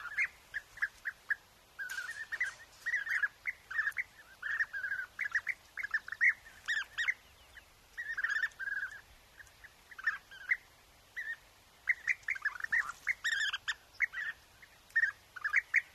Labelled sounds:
European Bee-eater (Merops apiaster)